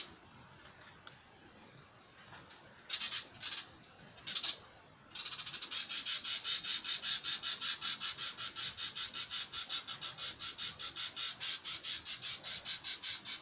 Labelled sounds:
Bay Wren (Cantorchilus nigricapillus)